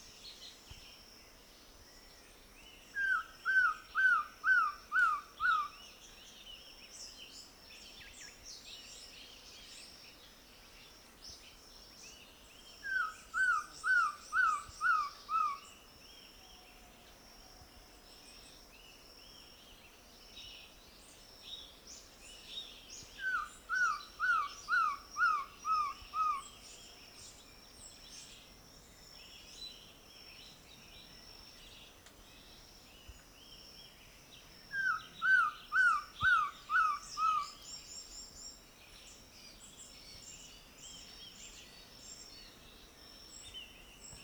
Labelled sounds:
Black-throated Trogon (Trogon rufus)
- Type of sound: song
- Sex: male
- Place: Joinville, Santa Catarina, Brazil
- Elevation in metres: 50
- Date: 2017-10-27 17:18